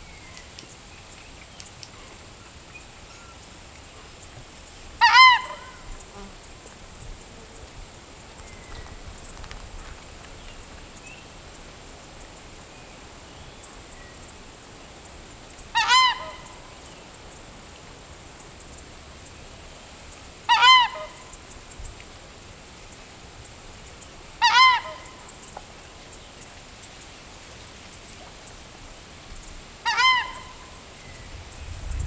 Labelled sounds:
Southern Screamer (Chauna torquata)
- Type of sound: call